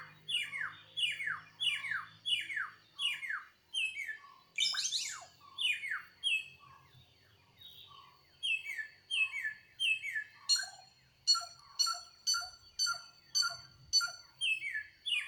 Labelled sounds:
Bare-throated Whistler (Pachycephala nudigula)
- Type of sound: song